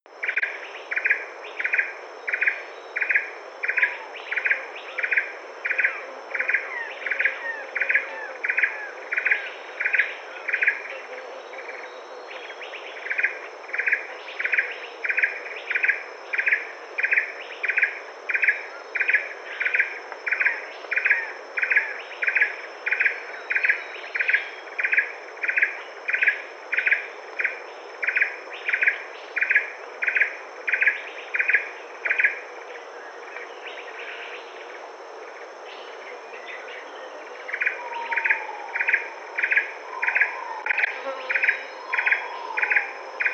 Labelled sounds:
Blue-eared Barbet (Psilopogon duvaucelii)
- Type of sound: song
- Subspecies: duvaucelii
- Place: Sarawak; Sri Aman Division, Batang Ai National Park, Lubang Baya field station, Malaysia
- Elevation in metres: 150
- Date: 2017-09-29 10:07
- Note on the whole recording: fruiting ficus tree in tall secondary forest Field Number: SWK2017 JRS 43